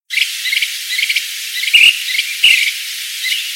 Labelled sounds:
Nutting's Flycatcher (Myiarchus nuttingi)
- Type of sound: call
- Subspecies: inquietus
- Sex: male
- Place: Old pasture s. of Kohen Ranch, Bill Williams River National Wildlife Refuge, La Paz County, Arizona, United States
- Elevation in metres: 160
- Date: 2015-06-09 05:30
- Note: Territorial dispute with Ash-throated Flycatcher. Same individual as XC278006. Amplification, low and high-pass filters used in Audacity